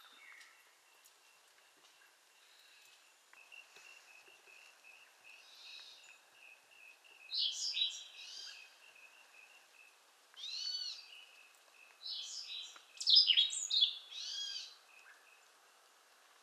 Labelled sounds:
Orange-billed Nightingale-Thrush (Catharus aurantiirostris)